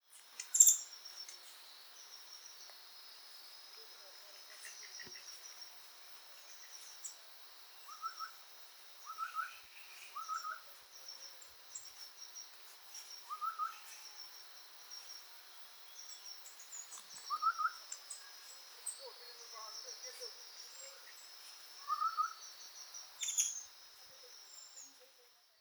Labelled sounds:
Rufous Sibia (Heterophasia capistrata)
- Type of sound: call
- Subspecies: nigriceps
- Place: Chandragiri, Makawanpur, Bagmati Province, Nepal
- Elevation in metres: 2500
- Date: 2023-10-13 10:45
- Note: A few soft high-pitched calls of a bird feeding in bushes